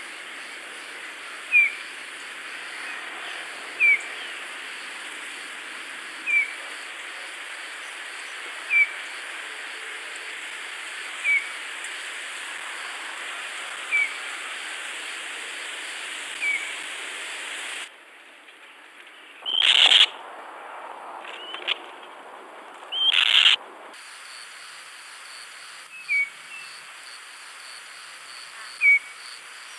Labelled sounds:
White-tailed Kite (Elanus leucurus)